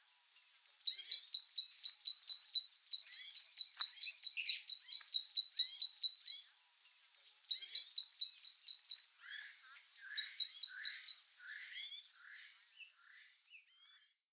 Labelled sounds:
Grey-backed Camaroptera (Camaroptera brevicaudata)
- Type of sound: song
- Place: Abca's Creek Lodge, Gambia
- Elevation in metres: 20
- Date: 2021-11-26 17:57